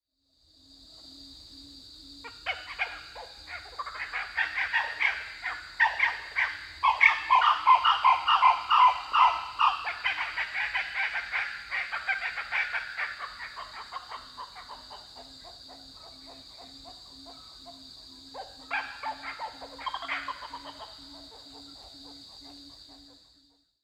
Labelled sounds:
Blue-winged Kookaburra (Dacelo leachii)
- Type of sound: song
- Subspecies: leachii
- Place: Artemis Station, Queensland, Australia
- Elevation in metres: 110
- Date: 2018-08-27 04:00
- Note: Calling pre-dawn